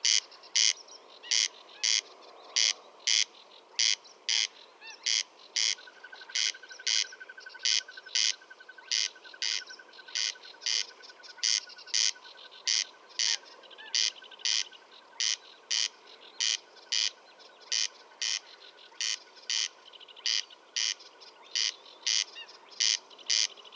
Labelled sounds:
Corn Crake (Crex crex)
- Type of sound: song